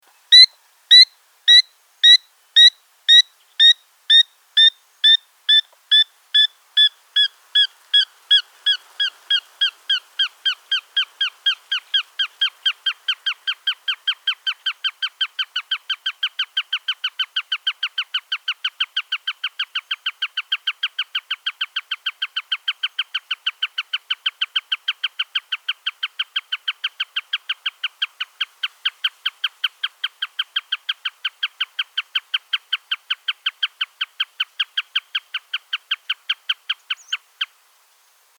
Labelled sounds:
Madagascar Flufftail (Sarothrura insularis)
- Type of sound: song
- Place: Bemenavika, Madagascar
- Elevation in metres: 1700
- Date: 2019-08-14
- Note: recording misses first two notes of song